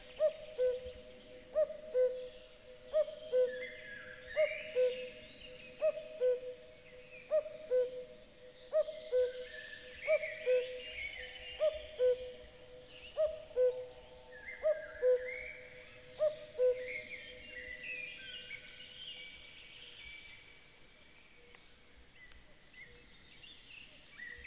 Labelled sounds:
Common Cuckoo (Cuculus canorus)
- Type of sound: call, song
- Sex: male
- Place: Augustów Forest, Poland
- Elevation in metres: 140
- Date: 2016-05-01 07:30
- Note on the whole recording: interaction between two males